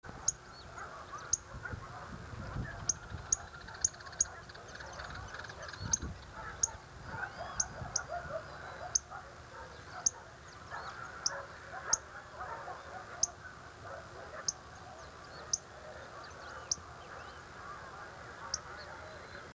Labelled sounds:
Bay-capped Wren-Spinetail (Spartonoica maluroides)
- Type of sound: call
- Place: RPPN Pontal da Barra - Pelotas, Rio Grande do Sul, Brazil
- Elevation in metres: 0
- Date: 2008-08-10 09:48